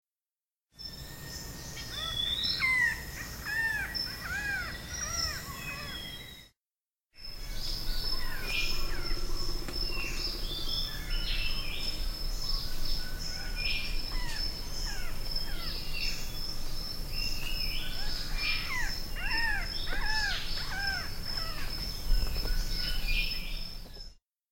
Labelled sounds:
Raffles's Malkoha (Rhinortha chlorophaea)
- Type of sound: song
- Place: Sabangau NP, Indonesia